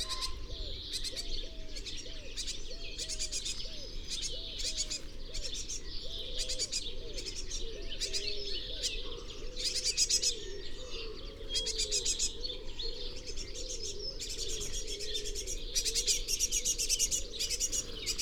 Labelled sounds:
Great Tit (Parus major)
- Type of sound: call